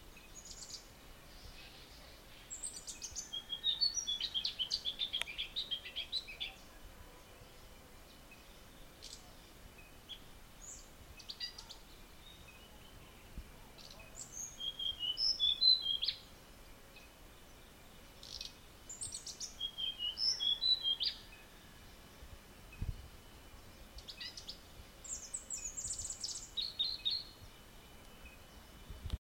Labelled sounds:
Pale-chinned Blue Flycatcher (Cyornis poliogenys)
- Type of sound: song
- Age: adult
- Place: Nurbang Tea Garden, Darjeeling, West Bengal, India
- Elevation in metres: 600
- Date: 2020-11-08 10:00